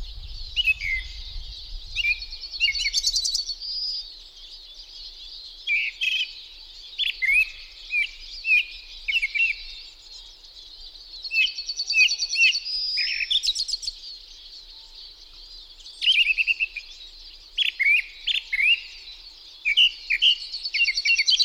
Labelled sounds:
Song Thrush (Turdus philomelos)
- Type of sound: song